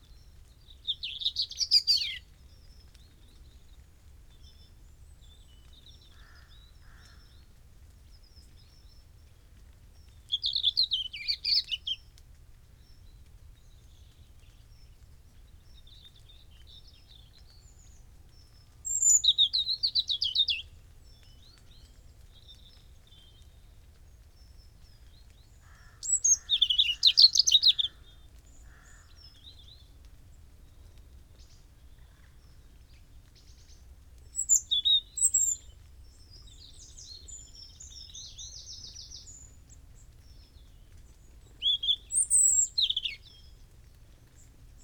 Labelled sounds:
European Robin (Erithacus rubecula)
- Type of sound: song